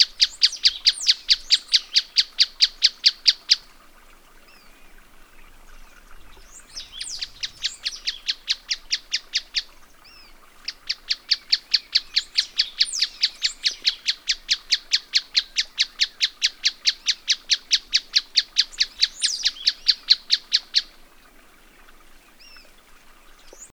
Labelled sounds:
Mouse-colored Tapaculo (Scytalopus speluncae)
- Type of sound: song